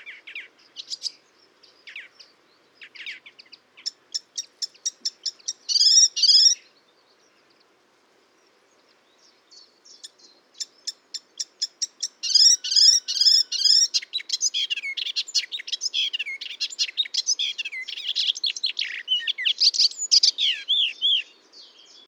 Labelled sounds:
Icterine Warbler (Hippolais icterina)
- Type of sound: song